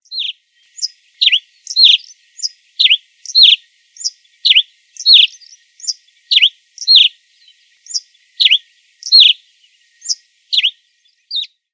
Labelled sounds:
Cape Sparrow (Passer melanurus)
- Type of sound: song
- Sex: male
- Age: adult
- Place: JB Marks Local Municipality (near Potchefstroom), Southern DC, North West, South Africa
- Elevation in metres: 1300
- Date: 2020-10-09 05:00
- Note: Bird singing song often heard early morning